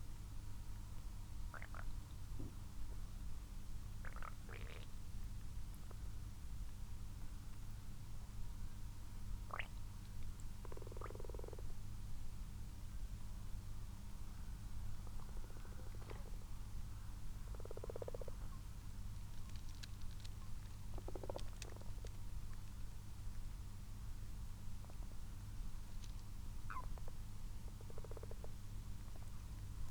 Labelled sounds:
Common Frog (Rana temporaria)
- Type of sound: advertisement call